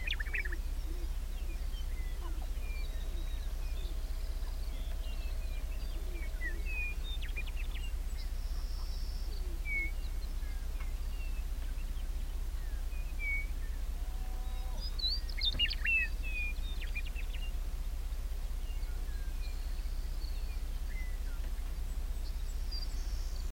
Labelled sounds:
Sharp-tailed Grouse (Tympanuchus phasianellus)
- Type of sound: song